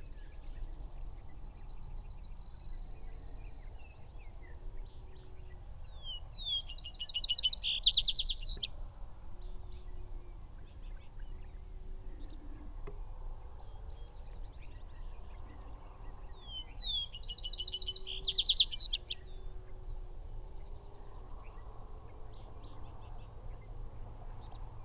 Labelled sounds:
Vesper Sparrow (Pooecetes gramineus)